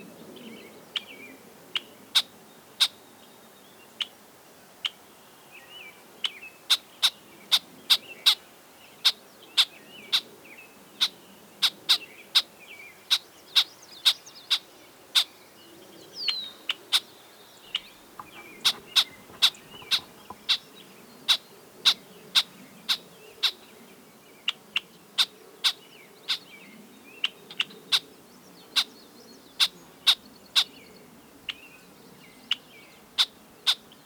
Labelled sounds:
Red-winged Blackbird (Agelaius phoeniceus)